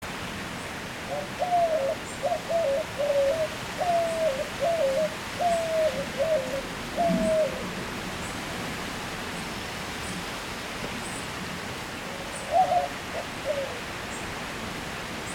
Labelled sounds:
White-winged Dove (Zenaida asiatica)
- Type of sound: song
- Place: Puerto Plata, Dominican Republic
- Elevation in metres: 60
- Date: 2015-01-23 18:30